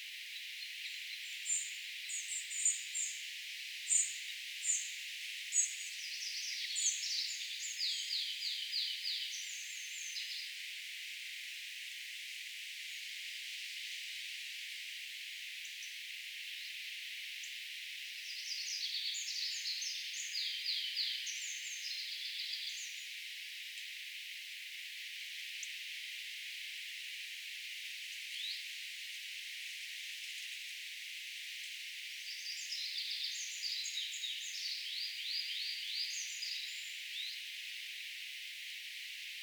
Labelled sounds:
Olive-backed Pipit (Anthus hodgsoni)
- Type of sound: song